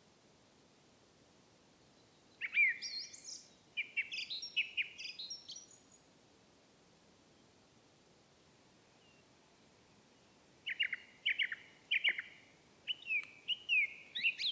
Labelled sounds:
Song Thrush (Turdus philomelos)
- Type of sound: song